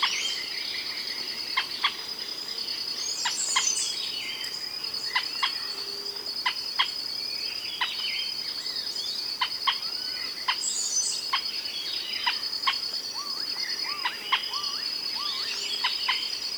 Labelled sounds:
Pinto's Spinetail (Synallaxis infuscata)
- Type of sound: song